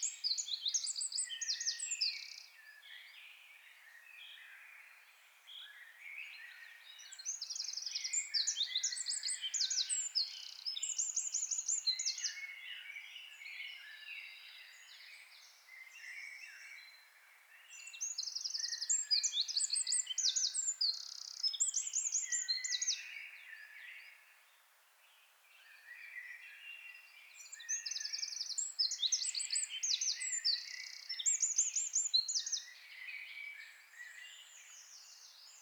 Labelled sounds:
Eurasian Wren (Troglodytes troglodytes)
- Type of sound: song